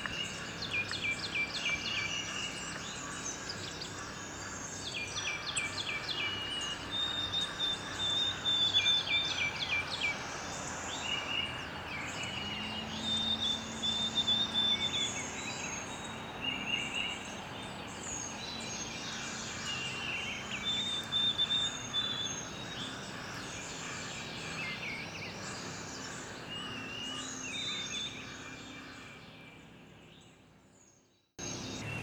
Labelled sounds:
White-throated Sparrow (Zonotrichia albicollis)
- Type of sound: song